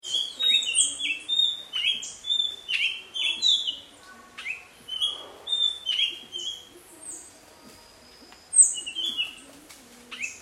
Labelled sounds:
Jamaican Oriole (Icterus leucopteryx)
- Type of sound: song
- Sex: female, male
- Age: adult
- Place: Hotel Mockingbird Hill, Drapers, Portland Parish, Jamaica
- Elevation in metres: 130
- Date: 2022-12-19 17:00
- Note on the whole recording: About 15m in tropical forest. Two apparent pairs interacting with each other, possibly territorial